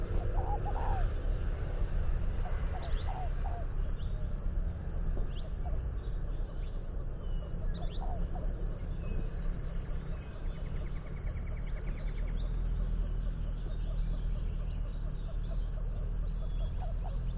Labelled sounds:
Inca Dove (Columbina inca)
- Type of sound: song
- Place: Zona arqueológica de Xochicalco, Morelos, Mexico
- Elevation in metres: 1300
- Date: 2016-07-03 10:00
- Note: WILDTRONICS MONO AMPLIFIED TASCAM DR05 Exitment calls